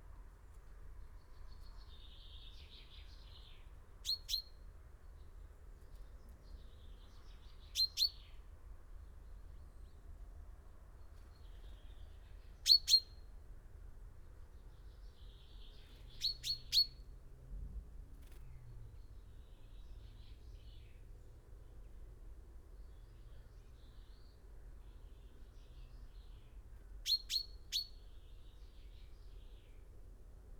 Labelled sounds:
Common Chaffinch (Fringilla coelebs)